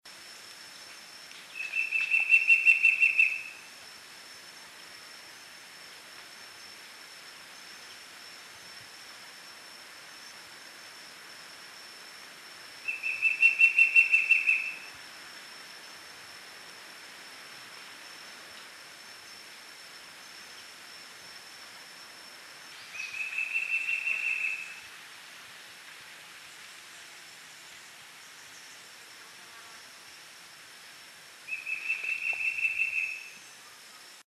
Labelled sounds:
East Amazonian Fire-eye (Pyriglena leuconota)
- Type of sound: song
- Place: Estação Ecológica de Murici, Murici, Alagoas, Brazil
- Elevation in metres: 580
- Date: 2007-12-10 7:06
- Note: DCB 599-9a